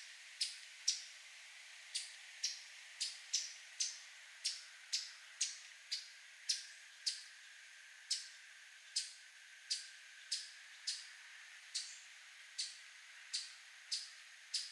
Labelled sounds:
Ovenbird (Seiurus aurocapilla)
- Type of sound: call